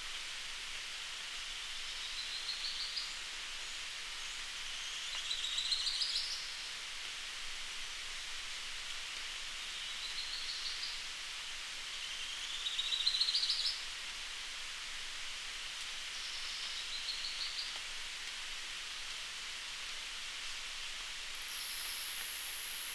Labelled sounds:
Wedge-billed Woodcreeper (Glyphorynchus spirurus)
- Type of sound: call